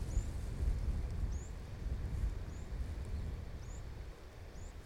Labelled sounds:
European Rock Pipit (Anthus petrosus)
- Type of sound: call
- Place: Ireland (near Ballycotton), Cork, County Cork, Ireland
- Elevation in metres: 20
- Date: 2020-06-18 09:30